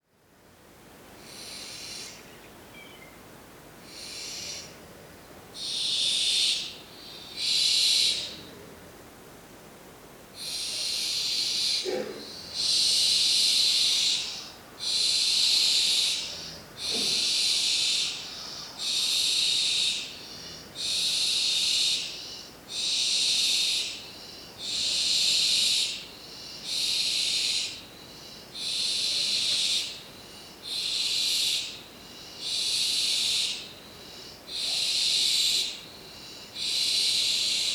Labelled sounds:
Western Barn Owl (Tyto alba)
- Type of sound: begging call, call
- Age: adult, juvenile
- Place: Luz de Tavira (near Luz (Luz de Tavira)), Tavira, Faro, Portugal
- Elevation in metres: 40
- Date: 2023-02-28 02:13